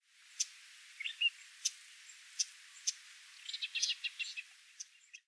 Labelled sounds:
White-winged Widowbird (Euplectes albonotatus)
- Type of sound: alarm call
- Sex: male
- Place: Visarend Caravan Park Orkney (near Orkney), Southern DC, North West, South Africa
- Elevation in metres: 1300
- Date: 2020-03-08 16:30
- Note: Bird calling as it flew from bush to bush